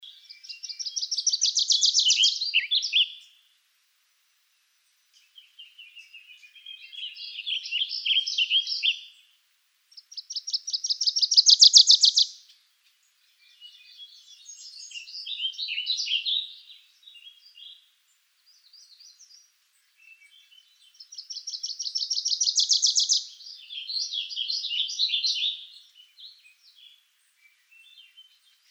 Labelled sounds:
Wilson's Warbler (Cardellina pusilla)
- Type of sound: song
- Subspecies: pileolata
- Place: Morfee Mountain, near Mackenzie, British Columbia, Canada
- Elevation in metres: 1000
- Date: 2014-06-21 12:21
- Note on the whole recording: Individual No 3, 2nd recording of it